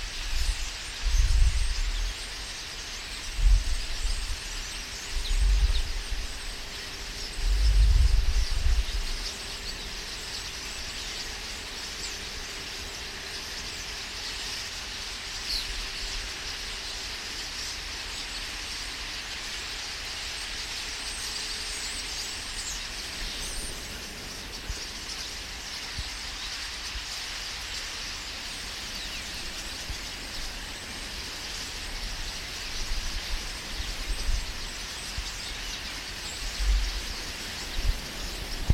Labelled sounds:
Common Starling (Sturnus vulgaris)
- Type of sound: call